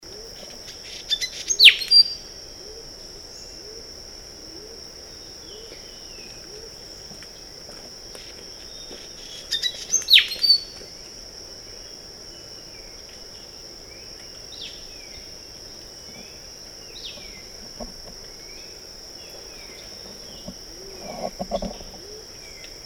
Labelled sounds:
White-bellied Thicket Fantail (Rhipidura leucothorax)
- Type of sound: song
- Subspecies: leucothorax
- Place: Dablin Creek, Tabubil, Western Province, Papua New Guinea
- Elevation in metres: 850
- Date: 2007-06-27 08:09